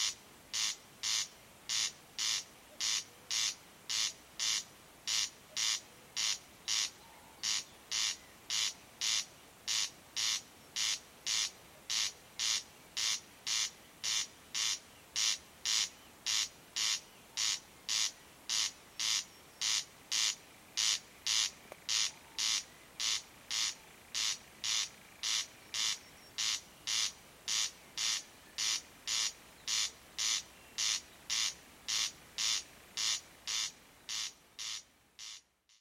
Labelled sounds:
Corn Crake (Crex crex)
- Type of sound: song